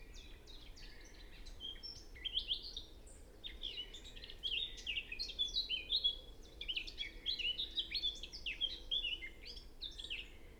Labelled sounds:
Eurasian Blackcap (Sylvia atricapilla)
- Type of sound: song
- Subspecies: atricapilla
- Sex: male
- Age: adult
- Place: Ryedale District, (near West Lutton), North Yorkshire, England, United Kingdom
- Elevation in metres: 100
- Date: 2021-04-27 06:26
- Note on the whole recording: Blackcap song ... dpa 4060s in parabolic to MIxPre3 ... not edited ... background noise